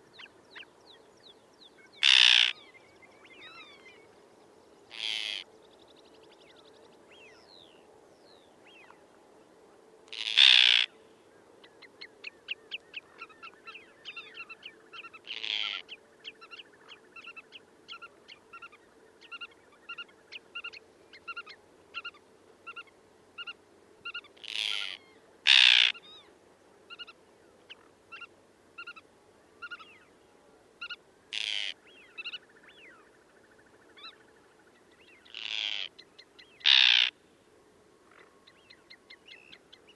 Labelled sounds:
Arctic Tern (Sterna paradisaea)
- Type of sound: alarm call